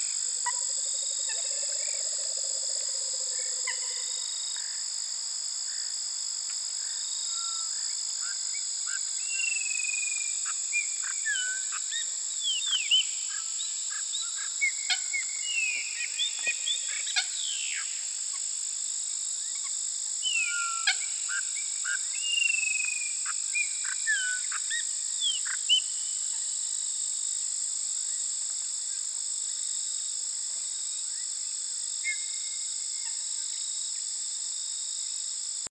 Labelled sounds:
Chopi Blackbird (Gnorimopsar chopi)
- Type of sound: song